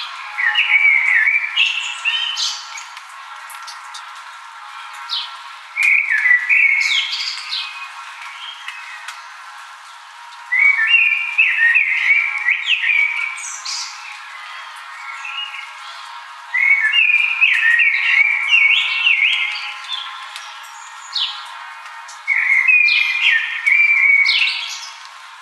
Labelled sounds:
Common Blackbird (Turdus merula)
- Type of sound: song